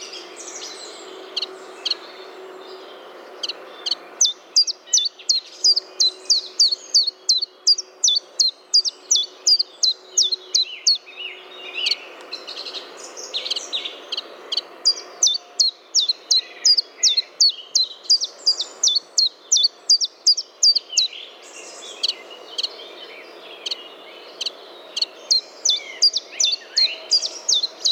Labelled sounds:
Common Chiffchaff (Phylloscopus collybita)